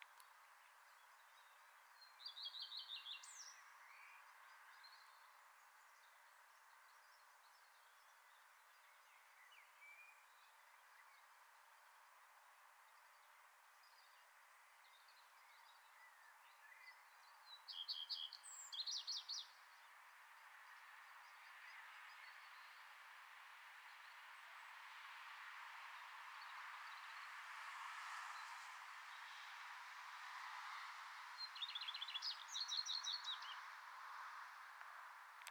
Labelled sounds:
Common Redstart (Phoenicurus phoenicurus)
- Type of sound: song
- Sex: male
- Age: adult
- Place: Buggenhout Weide (near Buggenhout), Oost-Vlaanderen, Vlaams Gewest, Belgium
- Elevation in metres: 10
- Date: 2023-05-09 21:15
- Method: in the hand
- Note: Close to busy street, cars audible in the background. Singing at dusk in willow trees. Cloudy, but not raining at the time